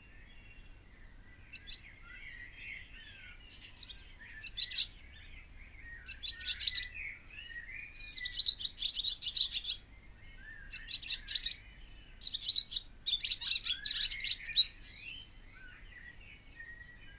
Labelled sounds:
Barn Swallow (Hirundo rustica)
- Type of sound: song